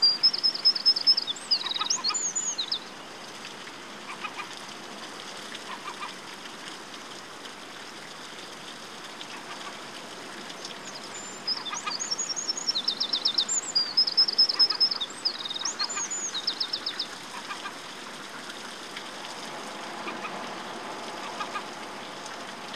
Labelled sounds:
Eurasian Wren (Troglodytes troglodytes)
- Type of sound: song